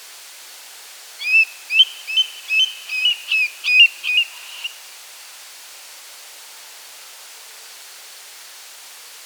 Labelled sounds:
Eurasian Stone-curlew (Burhinus oedicnemus)
- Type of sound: call, flight call
- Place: Tudela (near Ablitas), Navarra, Navarra, Spain
- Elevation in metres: 380
- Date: 2018-07-03 07:00